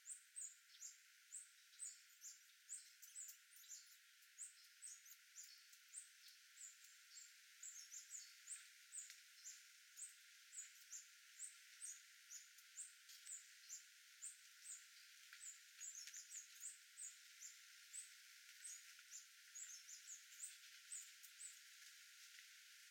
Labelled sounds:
Stripe-throated Hermit (Phaethornis striigularis)
- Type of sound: song